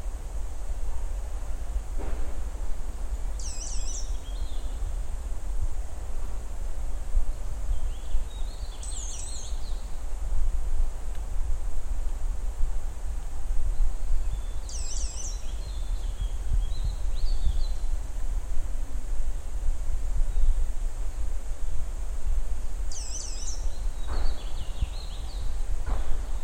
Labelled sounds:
Sumba Myzomela (Myzomela dammermani)
- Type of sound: song